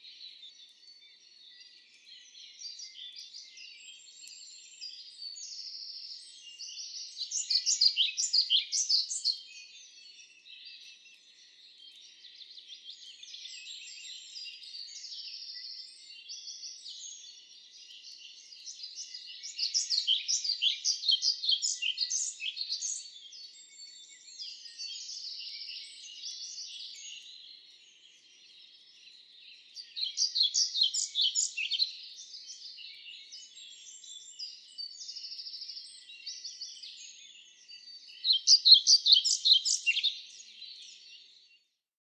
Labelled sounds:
European Pied Flycatcher (Ficedula hypoleuca)
- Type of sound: song